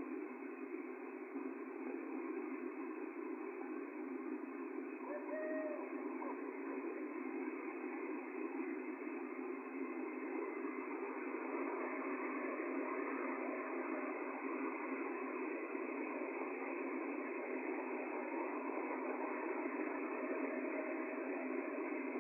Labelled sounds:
Eurasian Collared Dove (Streptopelia decaocto)
- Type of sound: song